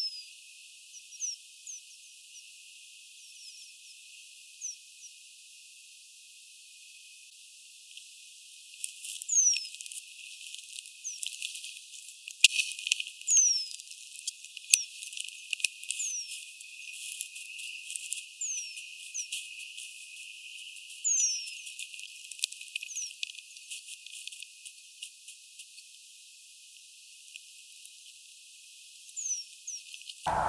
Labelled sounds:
White-crowned Penduline Tit (Remiz coronatus)
- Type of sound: call